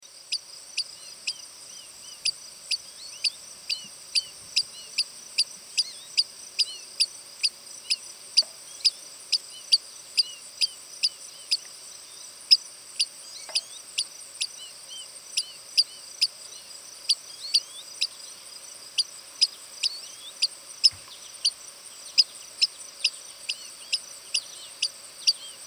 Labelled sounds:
Solitary Sandpiper (Tringa solitaria)
- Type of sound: call
- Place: Lancy Brook Wetlands Brookline / Mason, Hillsborough County, New Hampshire, United States
- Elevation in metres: 110
- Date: 2020-08-11 14:30